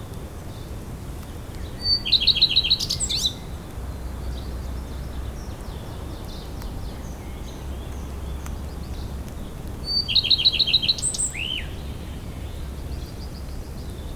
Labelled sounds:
Common Redstart (Phoenicurus phoenicurus)
- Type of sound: song